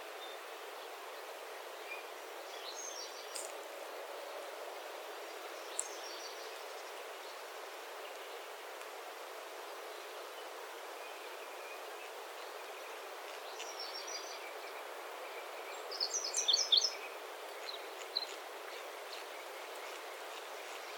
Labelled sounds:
Indigo Bunting (Passerina cyanea)
- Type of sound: song